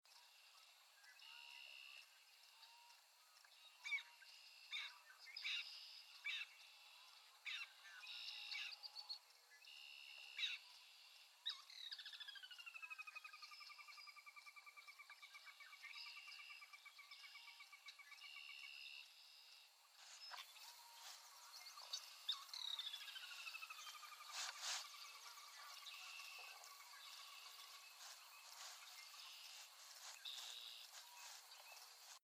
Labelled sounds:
Sora (Porzana carolina)
- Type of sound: call, song
- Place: Harmony (near Panama), Chautauqua County, New York, United States
- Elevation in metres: 440
- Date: 2019-04-29 07:00
- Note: A "kweek" call plus their regular song